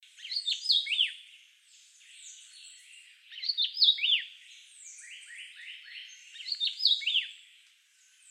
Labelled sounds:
Puerto Rican Vireo (Vireo latimeri)
- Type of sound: song
- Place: Rio Abajo State Forest, Puerto Rico
- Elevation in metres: 340
- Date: 2016-03-12 08:00